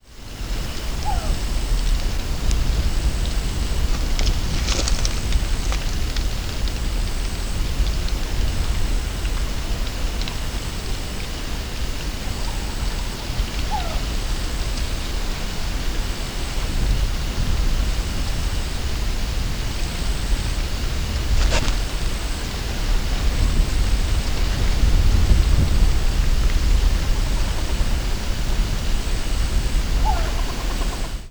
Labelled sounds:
Collared Scops Owl (Otus lettia)
- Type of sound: call
- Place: Tambon Tha Ton, Amphoe Mae Ai, Chang Wat Chiang Mai, Thailand
- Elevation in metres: 460
- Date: 1991-03-28